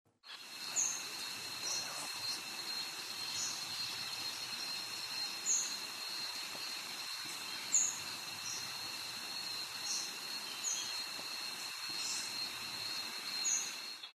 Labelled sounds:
Red-legged Honeycreeper (Cyanerpes cyaneus)
- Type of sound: call
- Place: Bosawas, Nicaragua
- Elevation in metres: 0